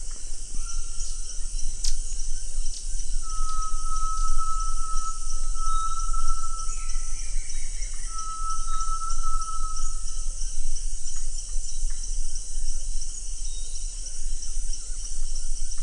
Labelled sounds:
Great Tinamou (Tinamus major)
- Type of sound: song